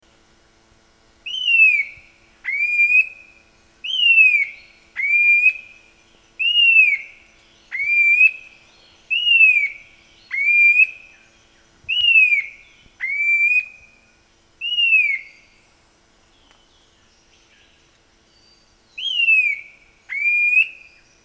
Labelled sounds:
Falcated Wren-Babbler (Ptilocichla falcata)
- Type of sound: song
- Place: Palawan, forest near Sabang, Philippines
- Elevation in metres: 120
- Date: 2010-04-22
- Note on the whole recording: Same bird as XC269354